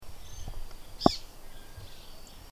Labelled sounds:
Dubois's Seedeater (Sporophila ardesiaca)
- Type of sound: call
- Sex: male
- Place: Porto Seguro, Bahia, Brazil
- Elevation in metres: 80
- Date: 2012-05-15 07:00
- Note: FNJV 30013 - Casa da Floresta